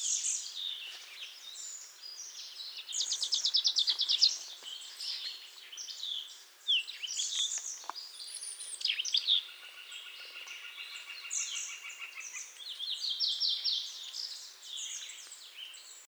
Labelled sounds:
Mexican Chickadee (Poecile sclateri)
- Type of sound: call